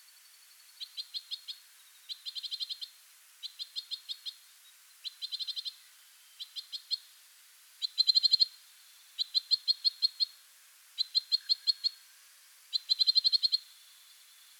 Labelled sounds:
Two-barred Crossbill (Loxia leucoptera)
- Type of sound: call